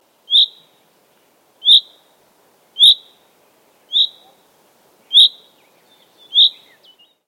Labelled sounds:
Common Chaffinch (Fringilla coelebs)
- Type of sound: call
- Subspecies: coelebs
- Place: Kökar, Åland, Finland
- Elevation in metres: 0
- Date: 2009-06-07 07:00